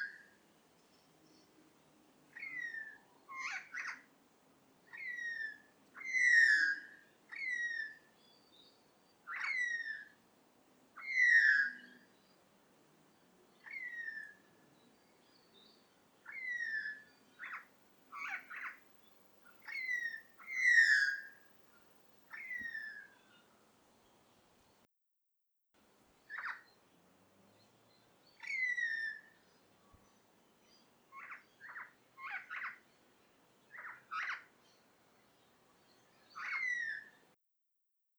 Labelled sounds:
Australian Magpie (Gymnorhina tibicen)
- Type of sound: call